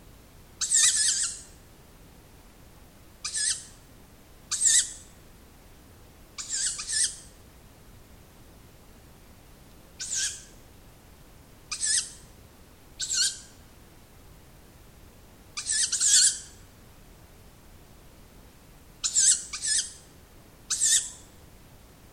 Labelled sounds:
Tawny Owl (Strix aluco)
- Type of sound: begging call